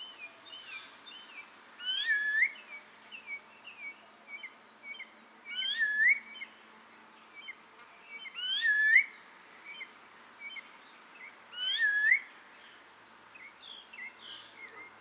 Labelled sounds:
Clay-colored Thrush (Turdus grayi)
- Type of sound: call